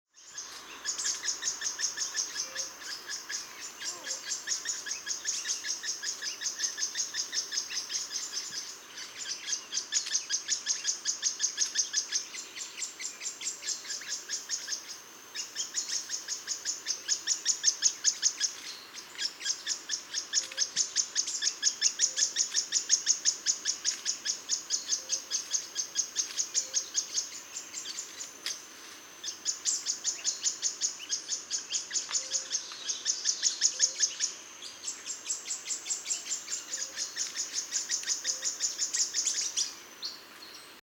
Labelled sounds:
Checker-throated Stipplethroat (Epinecrophylla fulviventris)
- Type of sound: call
- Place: Achiote road, Panama
- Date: 2015-03-07 08:00